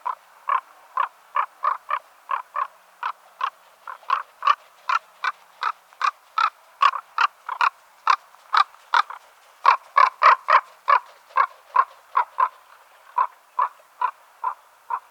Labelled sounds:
Northern Raven (Corvus corax)
- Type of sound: call